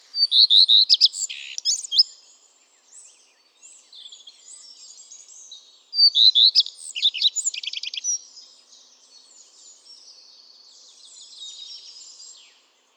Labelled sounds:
Common Redstart (Phoenicurus phoenicurus)
- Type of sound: song
- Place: Ville-d'Avray, Hauts-de-Seine, Île-de-France, France
- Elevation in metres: 130
- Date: 2020-04-23 07:00